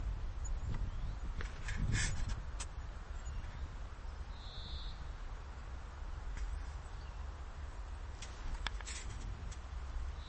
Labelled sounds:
European Greenfinch (Chloris chloris)
- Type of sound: song
- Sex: male
- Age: adult
- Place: Gmina Kęty (near Kęty), Powiat oświęcimski, Małopolskie, Poland
- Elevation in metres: 280
- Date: 2021-02-27 15:01